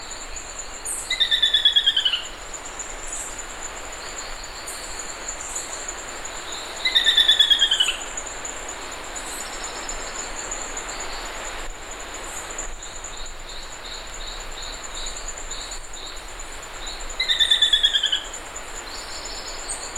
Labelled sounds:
Buff-throated Foliage-gleaner (Automolus ochrolaemus)
- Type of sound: song
- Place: Nusagandi NP 600 -, Panama
- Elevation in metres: 1700
- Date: 1995-04-16 07:00